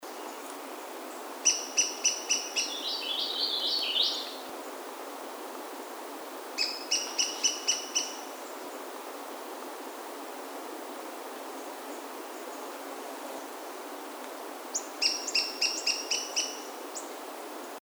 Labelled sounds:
Plumbeous-crowned Tyrannulet (Phyllomyias plumbeiceps)
- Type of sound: song
- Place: South of Cerro Huicsacunga, Amazonas dept., Peru
- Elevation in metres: 1930
- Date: 2008-07-26 07:55
- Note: Response to playback from single bird in canopy flock